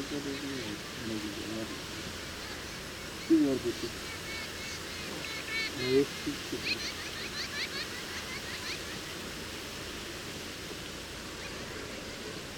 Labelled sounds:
Lesser Florican (Sypheotides indicus)